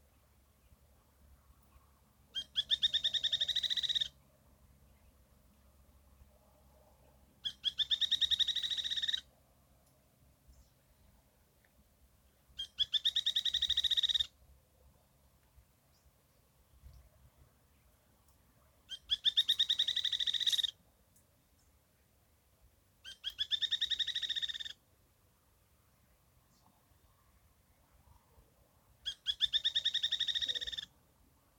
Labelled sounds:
Cinereous-breasted Spinetail (Synallaxis hypospodia)
- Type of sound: song
- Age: adult
- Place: Jaboticabal, Jaboticabal, São Paulo, Brazil
- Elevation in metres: 600
- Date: 2018-05-21 07:54